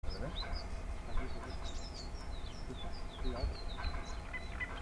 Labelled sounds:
Great Tit (Parus major)
- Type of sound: call, song
- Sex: female, male
- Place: dehesa de abajo, puebla del río, sevilla, andalucía, Spain
- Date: 2014-06-01
- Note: A pair moving on trees near a brook. Una pareja de carboneros cortejándose en un área abierta con árboles dispersos cerca de un arroyo con carrizos